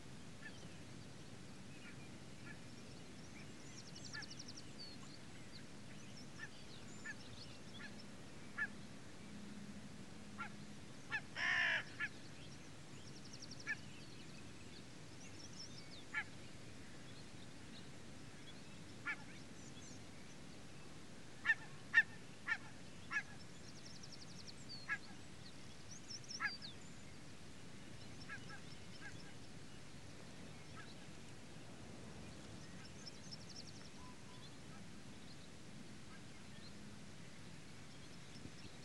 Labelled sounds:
Barnacle Goose (Branta leucopsis)
- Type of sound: flight call